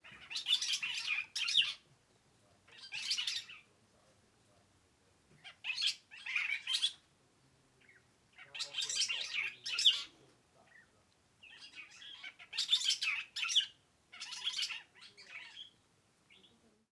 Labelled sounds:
Reunion Bulbul (Hypsipetes borbonicus)
- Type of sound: song
- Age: adult
- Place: Salazie, Canton de Saint-André-3, Saint-Benoît, France
- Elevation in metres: 1300
- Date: 2020-03-18 15:00